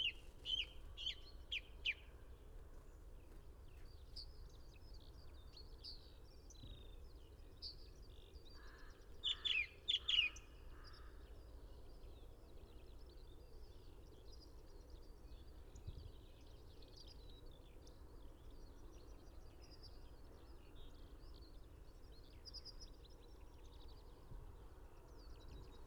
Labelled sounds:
Song Thrush (Turdus philomelos)
- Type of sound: song